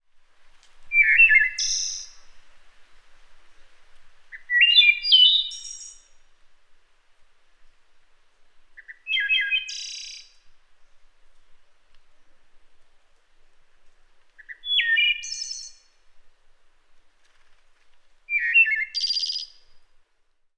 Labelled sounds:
Wood Thrush (Hylocichla mustelina)
- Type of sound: song
- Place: Bote Mountain Trail, Great Smoky Mountains NP, Tennessee, United States
- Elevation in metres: 490
- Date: 2008-05-22 17:14